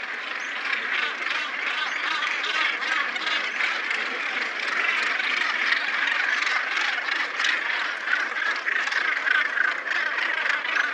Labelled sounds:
Northern Gannet (Morus bassanus)
- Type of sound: call